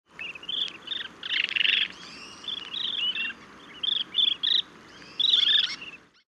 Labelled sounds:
Lesser Sand Plover (Charadrius mongolus)
- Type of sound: call
- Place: Omaha beach, Ishigaki-jima, Japan
- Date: 2015-05-26 14:30
- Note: Either this species or C. Leschenaultii. Both were present